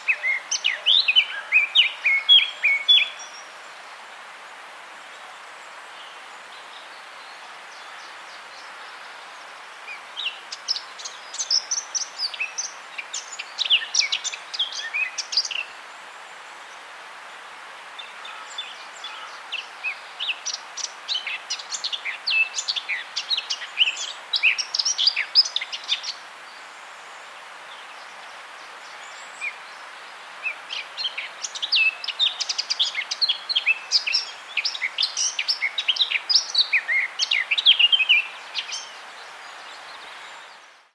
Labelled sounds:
Eurasian Blackcap (Sylvia atricapilla)
- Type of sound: song